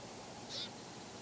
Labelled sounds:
Trumpeter Finch (Bucanetes githagineus)
- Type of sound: flight call, nocturnal flight call
- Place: Province de Boulemane, Fès-Meknès, Morocco
- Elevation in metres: 950
- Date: 2020-06-18 03:20